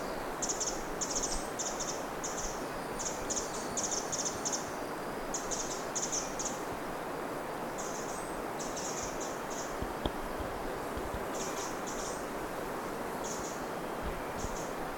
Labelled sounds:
Eurasian Wren (Troglodytes troglodytes)
- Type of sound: call
- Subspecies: taivanus
- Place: Taiwan, Chiayi County, Taiwan Province
- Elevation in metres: 3100
- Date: 2011-05-21 09:07
- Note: Typical call between 4,500-9,000Hz